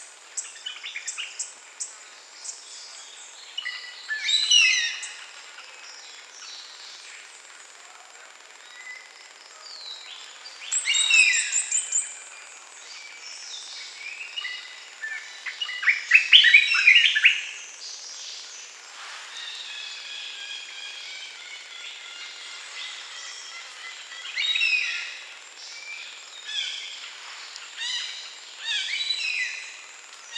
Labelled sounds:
Crested Honey Buzzard (Pernis ptilorhynchus)
- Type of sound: flight call